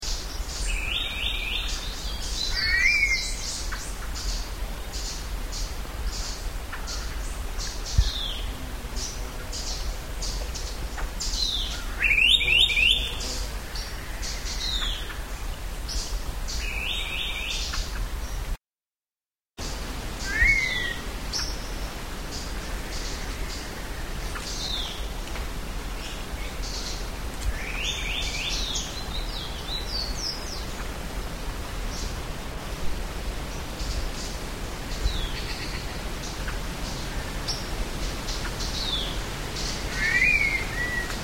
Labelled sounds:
Helmeted Manakin (Antilophia galeata)
- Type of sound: call
- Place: Las Gamas, Noel Kempff Mercado NP, Santa Cruz, Bolivia
- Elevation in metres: 500
- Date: 1993-04-20 9:00